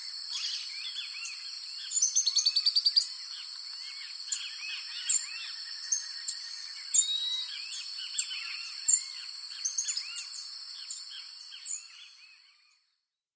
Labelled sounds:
Cattle Tyrant (Machetornis rixosa)
- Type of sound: call
- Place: Reserva Ecológica de Guapi Açu (REGUA), RJ, Brazil
- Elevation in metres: 30
- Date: 2015-11-22 06:45